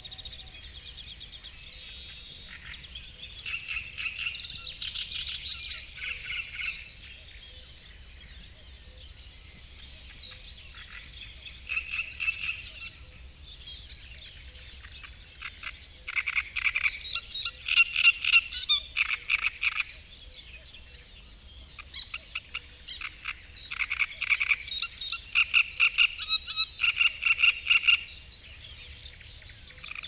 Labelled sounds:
Marsh Frog (Pelophylax ridibundus)
- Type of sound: advertisement call